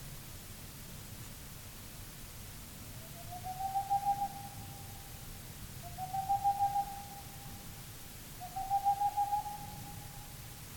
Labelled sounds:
Boreal Owl (Aegolius funereus)
- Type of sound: song